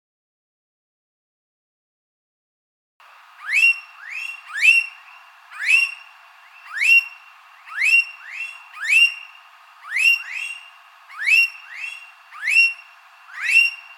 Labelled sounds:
Blue-faced Honeyeater (Entomyzon cyanotis)
- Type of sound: duet, subsong
- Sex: male
- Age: adult
- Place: Artemis Station, Queensland, Australia
- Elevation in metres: 110
- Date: 2022-08-04 10:45
- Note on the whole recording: Several adult birds foraging among the canopy. Noisy and conspicuous. Loud pitched monotonous song in duet. High Pass 400 hrtz Normalize -3db 24 bit pcm